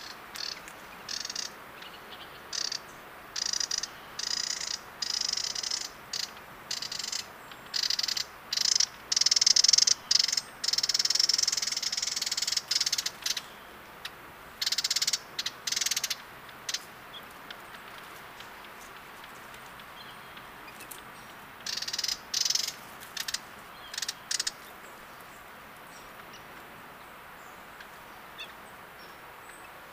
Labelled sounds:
Wrentit (Chamaea fasciata)
- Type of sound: call